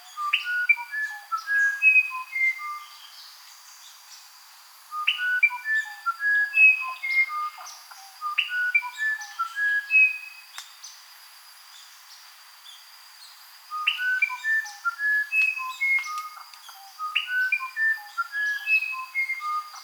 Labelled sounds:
Musician Wren (Cyphorhinus arada)
- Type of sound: song
- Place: Wild Sumaco, Napo, Ecuador
- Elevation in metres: 1500
- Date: 2017-10-19 08:00